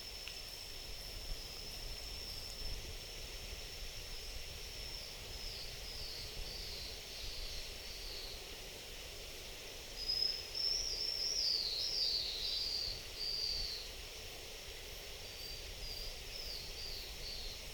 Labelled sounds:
Scaled Antbird (Drymophila squamata)
- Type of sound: Song